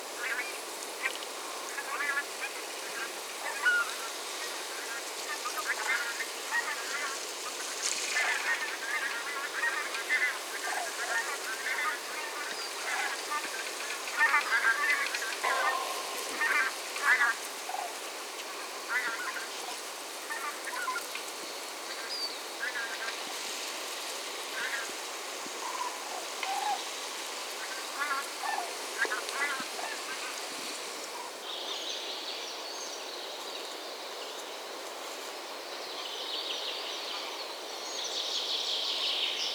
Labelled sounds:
Taiga Bean Goose (Anser fabalis)